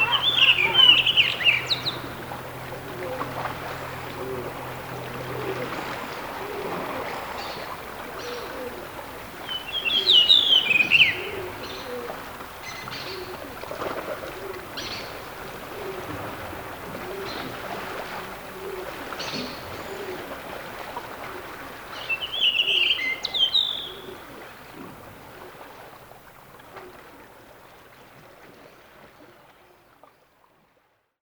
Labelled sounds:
Blue Rock Thrush (Monticola solitarius)